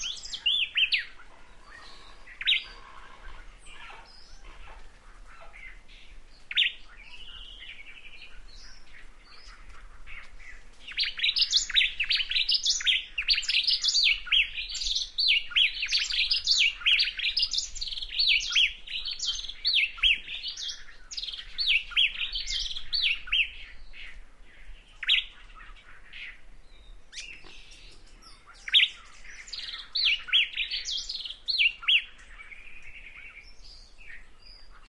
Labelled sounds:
Superciliated Wren (Cantorchilus superciliaris)
- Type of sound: song